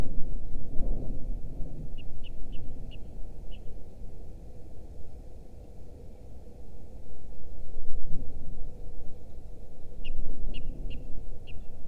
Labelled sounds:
Water Rail (Rallus aquaticus)
- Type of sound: call
- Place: Culemborg, Culemborg, Gelderland, Netherlands
- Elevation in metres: 0
- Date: 2020-03-20 23:30